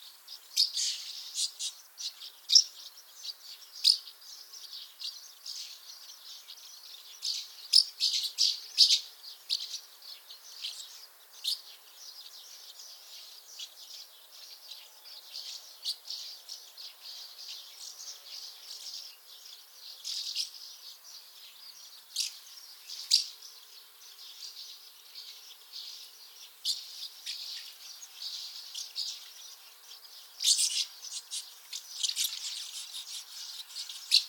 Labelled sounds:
Common House Martin (Delichon urbicum)